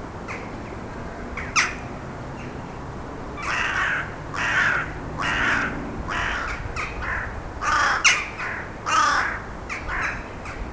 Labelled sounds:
Hooded Crow (Corvus cornix)